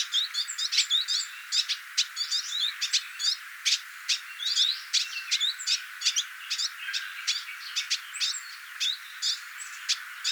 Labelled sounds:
Red-billed Firefinch (Lagonosticta senegala)
- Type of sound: begging call, call
- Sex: female
- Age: juvenile
- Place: Naivasha Town (near Naivasha), Naivasha, Nakuru County, Kenya
- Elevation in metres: 1900
- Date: 2022-04-14 06:30
- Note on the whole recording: calls of a female and begging juveniles